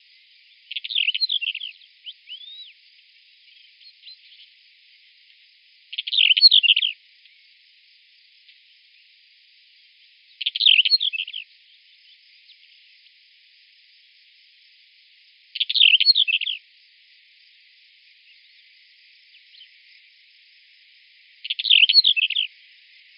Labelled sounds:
Western Black-eared Wheatear (Oenanthe hispanica)
- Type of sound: song
- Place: Valle de Lecrín (near Padul), Granada, Andalusia, Spain
- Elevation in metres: 1100
- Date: 2014-05-07 18:30